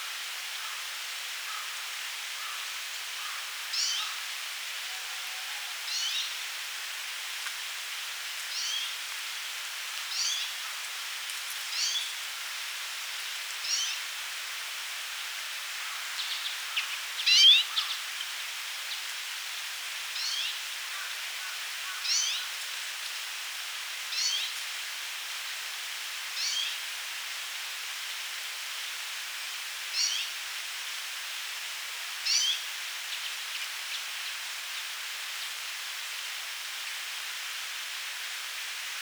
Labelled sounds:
Common Redpoll (Acanthis flammea)
- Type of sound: call
- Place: Suburbs of Sapporo, Hokkaido, Japan
- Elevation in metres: 40
- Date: 2023-12-13 10:05
- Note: Three birds were foraging for alder seeds when one flew in calling; none of the four had pink on their breast. Riveside of small stream. HPF